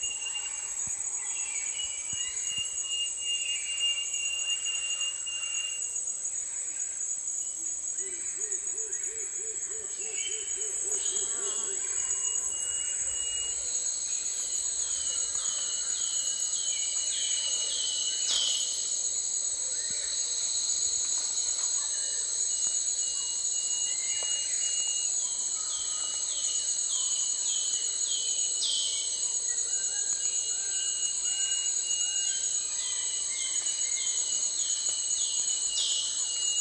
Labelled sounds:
Blue Jewel-babbler (Ptilorrhoa caerulescens)
- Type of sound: song